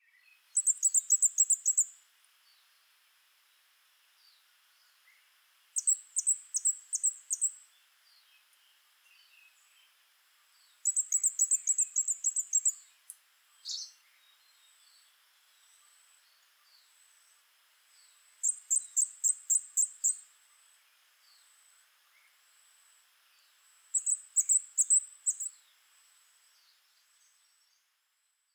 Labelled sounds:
Fire-breasted Flowerpecker (Dicaeum ignipectus)
- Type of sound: song
- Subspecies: ignipectus
- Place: Tad Fane, Paksong KM38, Champasak, Laos
- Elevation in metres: 950
- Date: 2021-03-21 06:30